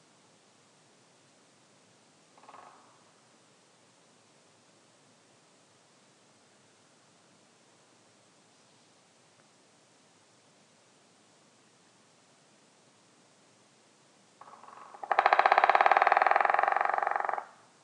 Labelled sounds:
White-backed Woodpecker (Dendrocopos leucotos)
- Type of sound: drumming